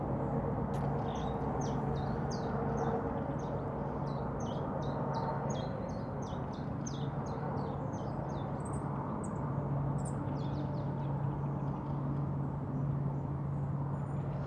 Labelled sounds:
Common Chiffchaff (Phylloscopus collybita)
- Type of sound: song
- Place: Mykolaiv, Mykolaivs'kyi district, L'vivs'ka oblast, Ukraine
- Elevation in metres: 280
- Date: 2023-09-14 07:00